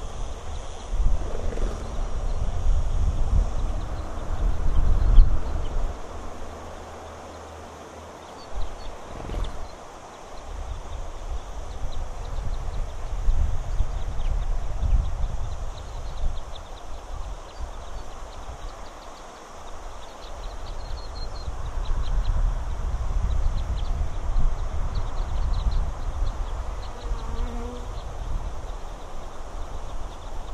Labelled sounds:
Red Crossbill (Loxia curvirostra)